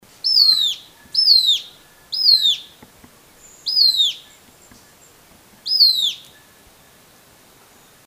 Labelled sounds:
Stripe-backed Antbird (Myrmorchilus strigilatus)
- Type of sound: chamado
- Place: Reservas legais/Brandão, Cuite-PB, Paraíba, Brazil
- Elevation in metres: 450
- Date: 2014-04-26 07:00